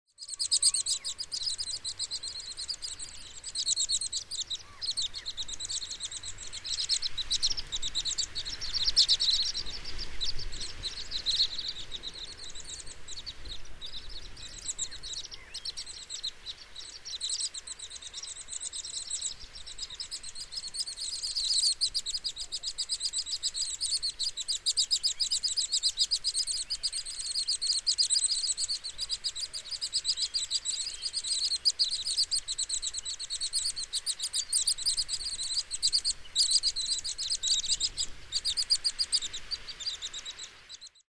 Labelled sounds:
African Silverbill (Euodice cantans)
- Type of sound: call
- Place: Dhofar, Tawi Atayr, Oman
- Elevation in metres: 600
- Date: 2023-01-26 09:00